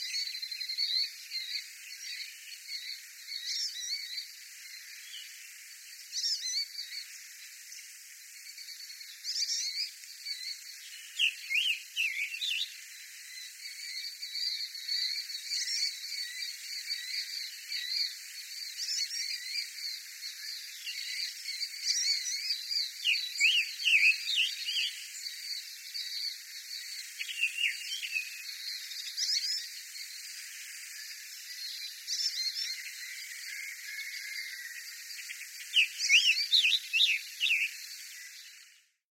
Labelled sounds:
Scarlet Tanager (Piranga olivacea)
- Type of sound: song